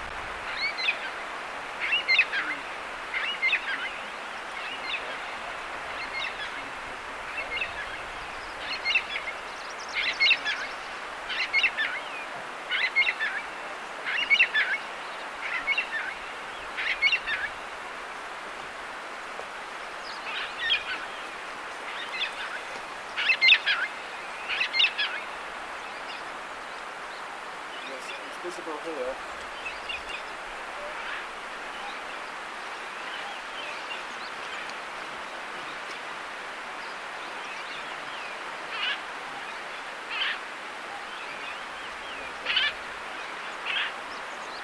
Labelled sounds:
Szechenyi's Monal-Partridge (Tetraophasis szechenyii)
- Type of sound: call